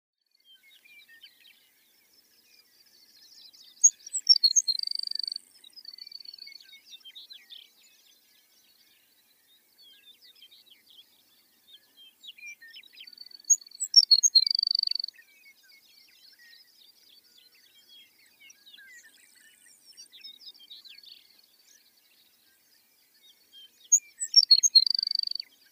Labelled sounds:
Baird's Sparrow (Centronyx bairdii)
- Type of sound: song
- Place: BLM grasslands, north of Glasgow, Valley County, Montana, United States
- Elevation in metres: 850
- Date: 2015-06-05 07:58